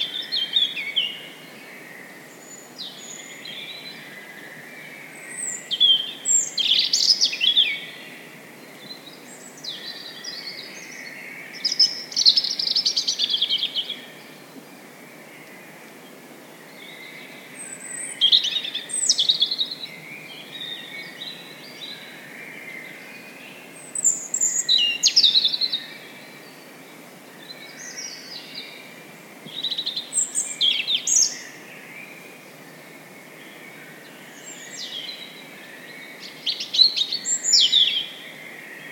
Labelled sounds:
European Robin (Erithacus rubecula)
- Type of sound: song